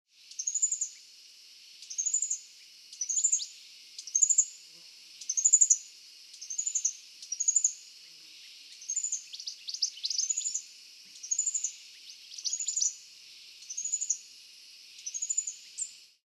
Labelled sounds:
Fire-breasted Flowerpecker (Dicaeum ignipectus)
- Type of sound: call
- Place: Between old and new road. The Gap, Pahang, Malaysia
- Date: 2014-05-28 09:45